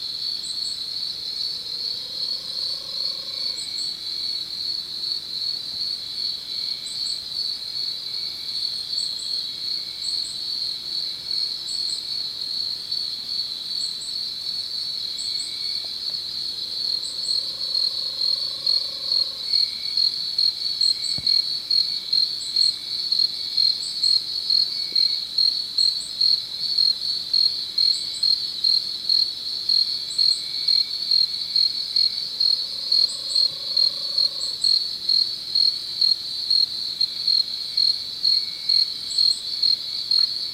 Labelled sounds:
West Peruvian Screech Owl (Megascops roboratus)
- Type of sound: song